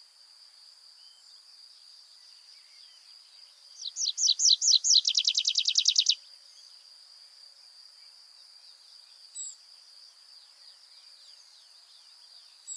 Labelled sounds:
Tree Pipit (Anthus trivialis)